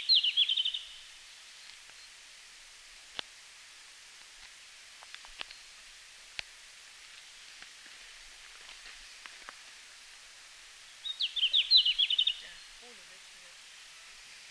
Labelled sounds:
Red-flanked Bluetail (Tarsiger cyanurus)
- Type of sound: song